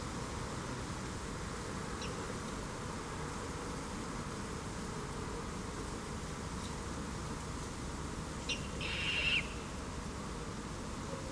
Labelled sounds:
Water Rail (Rallus aquaticus)
- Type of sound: nocturnal flight call
- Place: Moeskroen, Henegouwen, Waals Gewest, Belgium
- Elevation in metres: 40
- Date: 2020-05-31 00:30